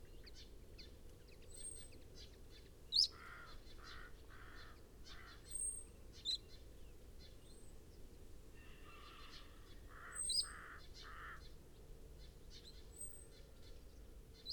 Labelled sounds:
Common Chiffchaff (Phylloscopus collybita)
- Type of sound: call
- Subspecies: collybita
- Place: Ryedale District (near West Heslerton), North Yorkshire, England, United Kingdom
- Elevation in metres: 170
- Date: 2018-07-18 05:53